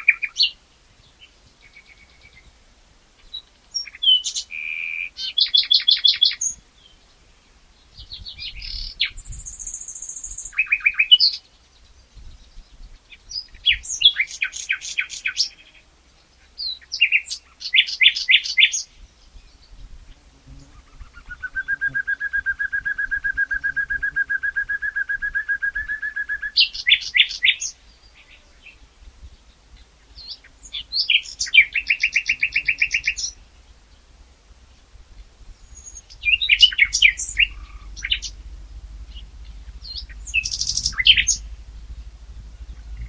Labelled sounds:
Common Nightingale (Luscinia megarhynchos)
- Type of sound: song